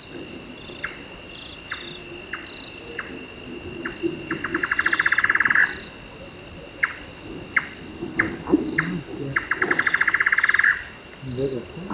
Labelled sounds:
Indian Nightjar (Caprimulgus asiaticus)
- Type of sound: song
- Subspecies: asiaticus
- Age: adult
- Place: Mayureshwar Sanctuary, Pune, Maharashtra, India
- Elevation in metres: 650
- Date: 2016-06-07 00:44